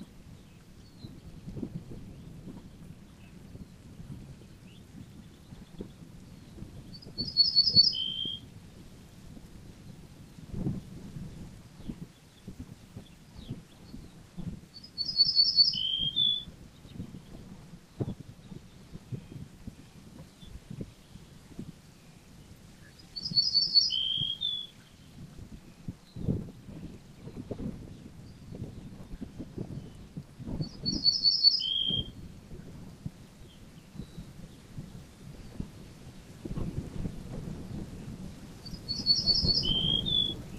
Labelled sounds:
Ortolan Bunting (Emberiza hortulana)
- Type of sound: song